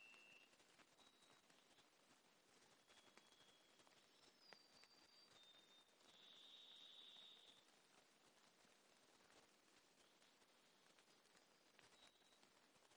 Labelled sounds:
Varied Thrush (Ixoreus naevius)
- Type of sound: song